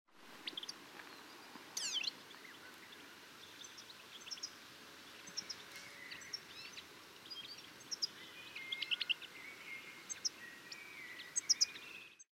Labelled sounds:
European Goldfinch (Carduelis carduelis)
- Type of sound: call
- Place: Madeira, Madeira, Portugal
- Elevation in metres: 1300
- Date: 2017-06-05 12:00